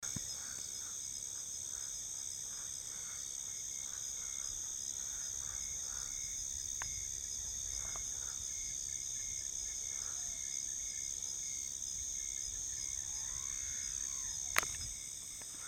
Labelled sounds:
Wattled Guan (Aburria aburri)
- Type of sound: song
- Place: Monte Carmelo, Trujillo, Venezuela
- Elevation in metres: 1100
- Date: 2017-09-03 20:30